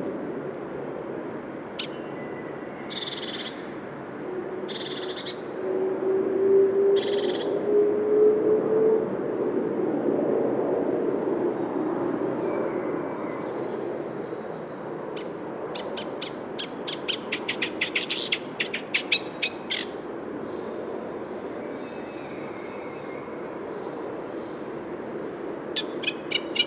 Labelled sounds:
Eurasian Reed Warbler (Acrocephalus scirpaceus)
- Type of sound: song